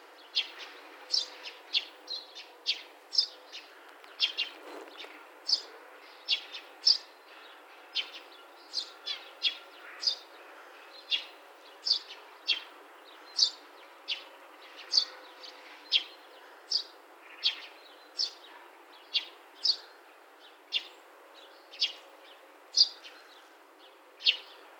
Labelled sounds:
Eurasian Tree Sparrow (Passer montanus)